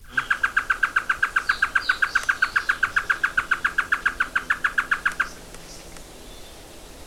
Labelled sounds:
Blackish Tapaculo (Scytalopus latrans)
- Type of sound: song, fast song
- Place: San Isidro lodge, Napo, Ecuador
- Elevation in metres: 1800
- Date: 2006-02-12 18:00